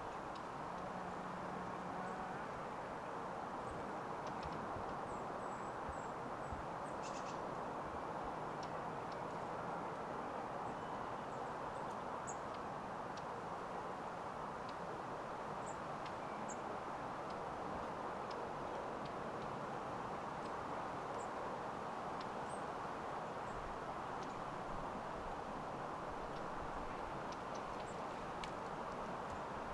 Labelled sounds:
Long-tailed Tit (Aegithalos caudatus)